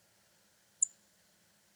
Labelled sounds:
Song Thrush (Turdus philomelos)
- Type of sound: call, flight call, nocturnal flight call
- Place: Gengenbach, Ortenaukreis, Baden-Württemberg, Germany
- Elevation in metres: 180
- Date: 2018-10-30 04:02